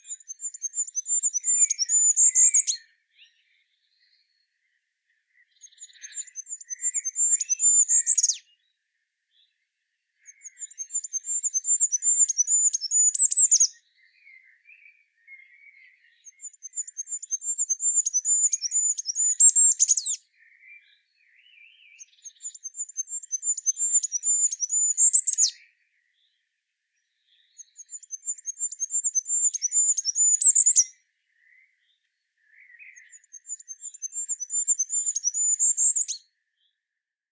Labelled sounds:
Goldcrest (Regulus regulus)
- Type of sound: song